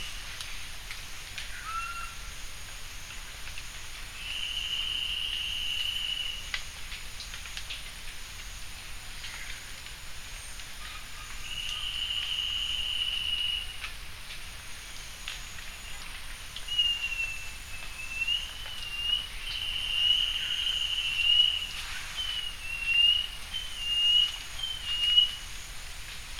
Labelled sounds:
Cinereous Mourner (Laniocera hypopyrra)
- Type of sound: song